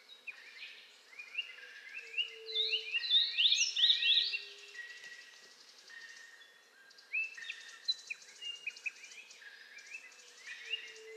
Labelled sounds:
Red-breasted Chat (Granatellus venustus)
- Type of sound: song